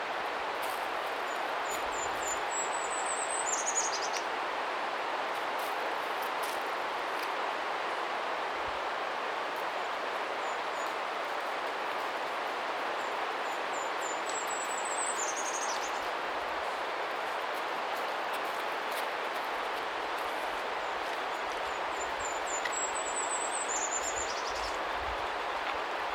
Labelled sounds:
Golden-crowned Kinglet (Regulus satrapa)
- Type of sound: song
- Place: Peaceful Valley - Camp Dick, Colorado, United States
- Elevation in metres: 2800
- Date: 2018-06-07 12:05
- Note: Half way up in Sub-alpine Fir